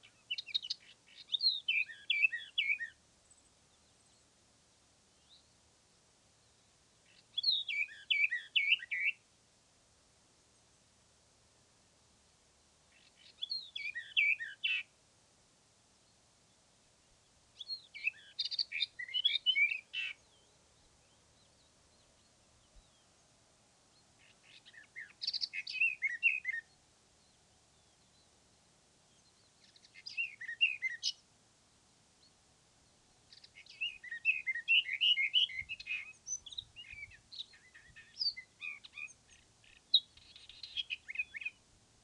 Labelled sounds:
Western Orphean Warbler (Curruca hortensis)
- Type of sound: song